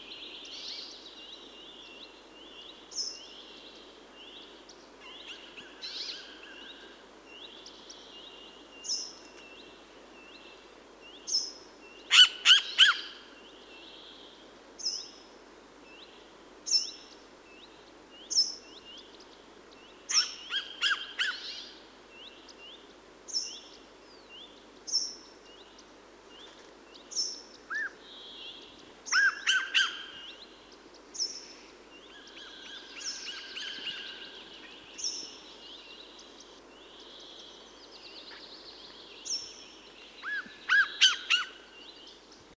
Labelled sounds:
Siberian Jay (Perisoreus infaustus)
- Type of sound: call